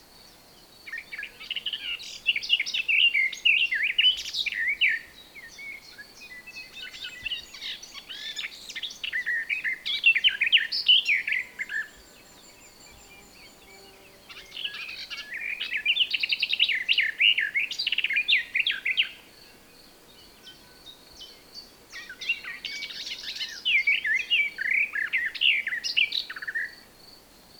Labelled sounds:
Garden Warbler (Sylvia borin)
- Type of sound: song